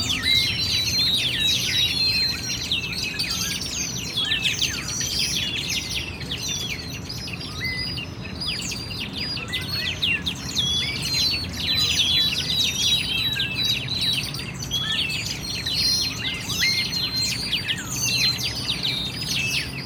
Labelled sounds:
Scrub Blackbird (Dives warczewiczi)